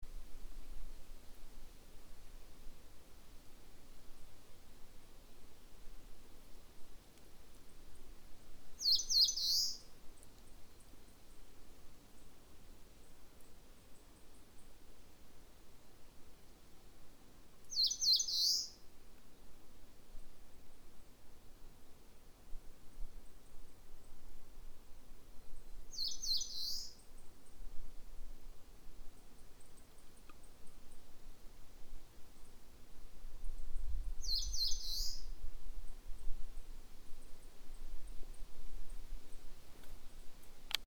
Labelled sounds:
Eastern Crowned Warbler (Phylloscopus coronatus)
- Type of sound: song
- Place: Kundur, Arkharinskiy rayon, Amurskaya oblast', Russian Federation
- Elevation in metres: 190
- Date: 2017-05-22 11:30